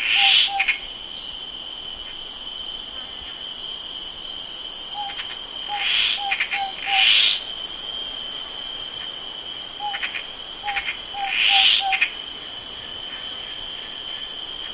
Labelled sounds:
Fluffy-backed Tit-Babbler (Macronus ptilosus)